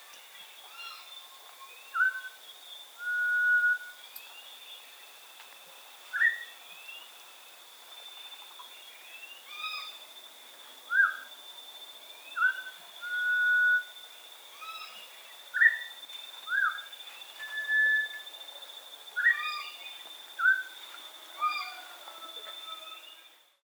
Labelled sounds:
Brown Illadopsis (Illadopsis fulvescens)